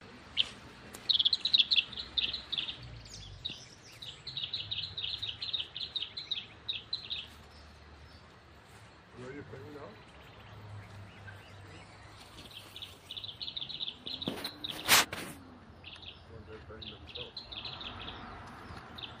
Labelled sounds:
Brown-headed Apalis (Apalis alticola)
- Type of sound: song
- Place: Ngorongoro crater rim, Arusha Region, Tanzania
- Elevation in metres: 2300
- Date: 2022-11-08 05:56